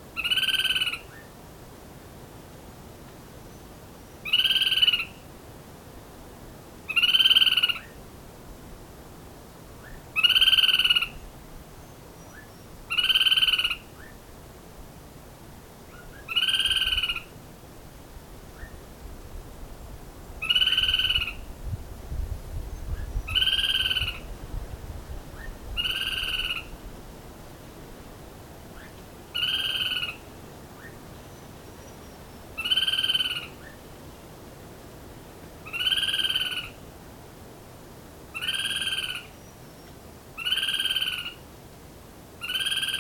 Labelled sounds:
Spillmann's Tapaculo (Scytalopus spillmanni)
- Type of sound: song